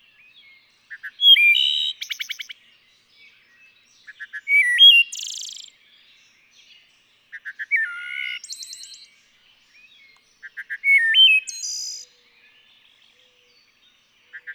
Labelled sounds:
Wood Thrush (Hylocichla mustelina)
- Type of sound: dawn song